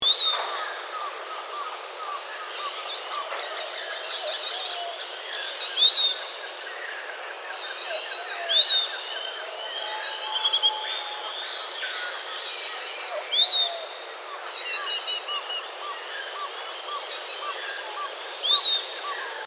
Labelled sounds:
Piratic Flycatcher (Legatus leucophaius)
- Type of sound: song
- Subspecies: leucophaius
- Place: Yasuní Research Station, Parque Nacional Yasuní, Orellana, Ecuador
- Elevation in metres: 280
- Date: 2008-01-08 08:10